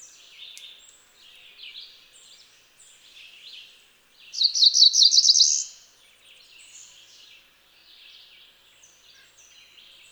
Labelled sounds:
Cerulean Warbler (Setophaga cerulea)
- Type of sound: song